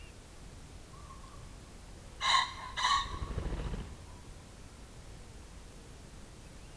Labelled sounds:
Common Pheasant (Phasianus colchicus)
- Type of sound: call
- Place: Ryedale District (near Helperthorpe), North Yorkshire, England, United Kingdom
- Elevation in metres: 70
- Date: 2017-03-26 05:17
- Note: Pheasant call ... not filtered ... open lavalier mics clipped to hedgerow ... edit from long unattended recording ... background noise